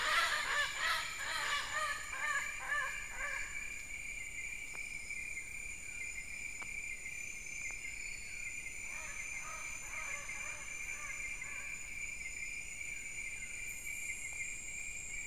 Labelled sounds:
Spot-breasted Ibis (Bostrychia rara)
- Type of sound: flight call
- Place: Lompole, Bandundu, Mai-Ndombe, Congo (Democratic Republic)
- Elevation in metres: 360
- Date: 2023-01-02